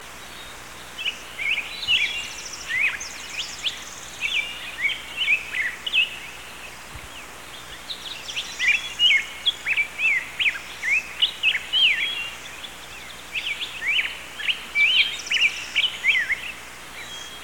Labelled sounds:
Black-headed Grosbeak (Pheucticus melanocephalus)
- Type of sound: ID certainty 100%. (Archiv. tape 101 side B track 40 seq. A)